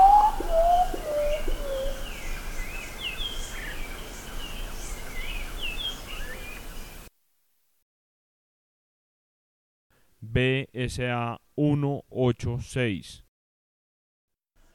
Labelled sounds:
Common Potoo (Nyctibius griseus)